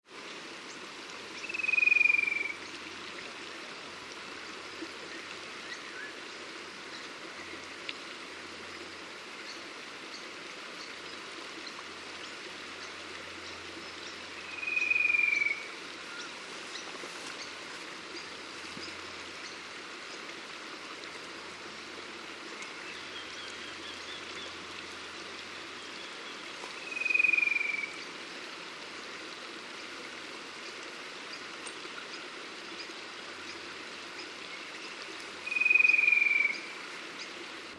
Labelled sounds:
Fan-tailed Cuckoo (Cacomantis flabelliformis)
- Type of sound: song
- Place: Baliem Valley, Papua, Indonesia
- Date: 2009-07-18
- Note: Compare song with XC40095 at Australasia branch